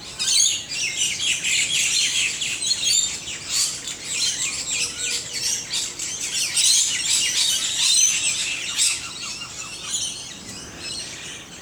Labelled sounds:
Common Myna (Acridotheres tristis)